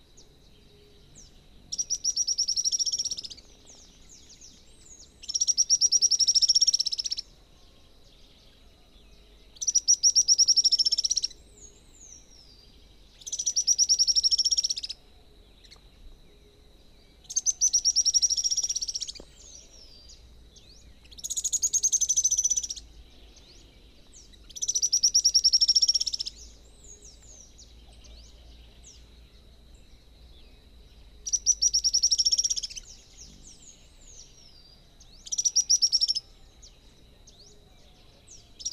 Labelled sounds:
Stripe-crowned Spinetail (Cranioleuca pyrrhophia)
- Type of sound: song